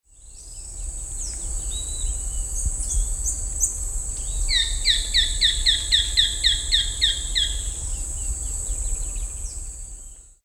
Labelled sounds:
Western Woodhaunter (Automolus virgatus)
- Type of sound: flight call, song
- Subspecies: assimilis
- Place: Esmeraldas: Playa de Oro, village and vicinity, Río Santiago, Ecuador
- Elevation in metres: 60
- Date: 1996-03-08